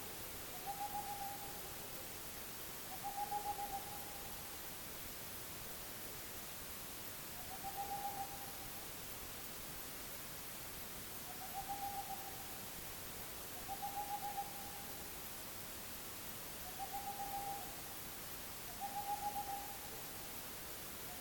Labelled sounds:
Boreal Owl (Aegolius funereus)
- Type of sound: song